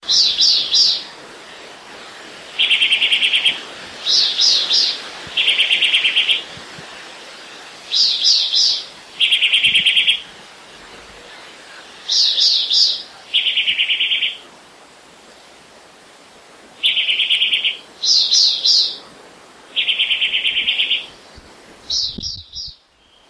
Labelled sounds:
Mangrove Vireo (Vireo pallens)
- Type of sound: alarm call, call
- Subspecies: angulensis
- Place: Carambola Gardens, Sandy Bay, Roatán, Bay Islands, Honduras
- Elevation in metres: 30
- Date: 2015-06-30 11:00